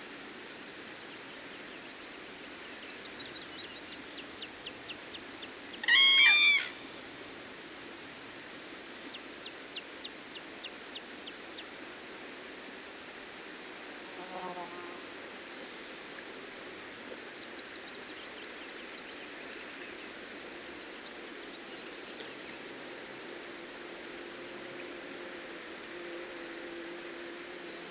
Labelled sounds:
Common Crane (Grus grus)